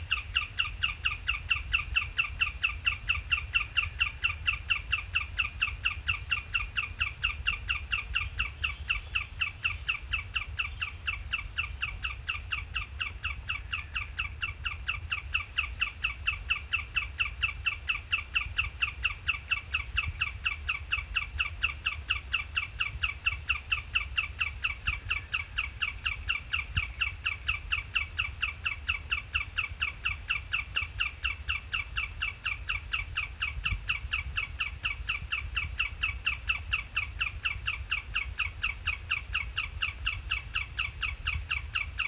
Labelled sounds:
El Oro Tapaculo (Scytalopus robbinsi)
- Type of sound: song